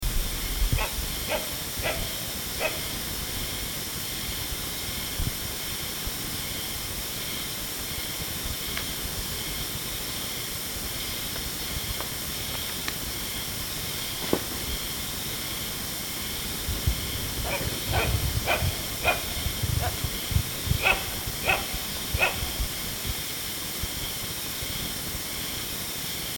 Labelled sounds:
Knobbed Hornbill (Rhyticeros cassidix)
- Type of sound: call
- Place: Dumoga Bone (Bogani Nani Wartabone) National Park, North Sulawesi, Indonesia
- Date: 1995-08-30
- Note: bird calling overhead